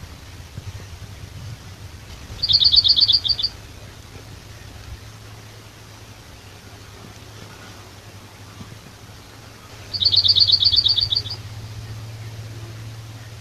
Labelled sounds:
Cirl Bunting (Emberiza cirlus)